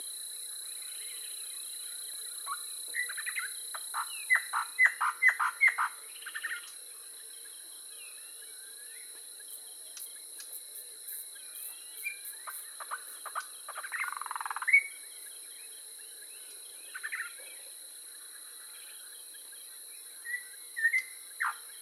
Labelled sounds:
Western Nicator (Nicator chloris)
- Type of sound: song
- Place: Ngogo Research Camp, Kibale National Park, Kabarole, Western Region, Uganda
- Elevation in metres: 1400
- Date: 2013-03-09 06:30